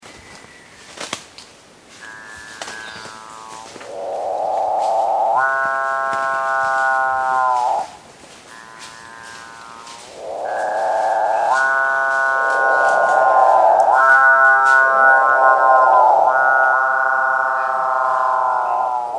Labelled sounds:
Capuchinbird (Perissocephalus tricolor)
- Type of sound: song
- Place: Karanambu Ranch, Guyana
- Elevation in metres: 90
- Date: 2014-01-26 07:30